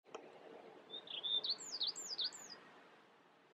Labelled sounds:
Common Redstart (Phoenicurus phoenicurus)
- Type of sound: song
- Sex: male
- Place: Cevio, Vallemaggia, Ticino, Switzerland
- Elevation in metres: 460
- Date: 2017-06-11 10:30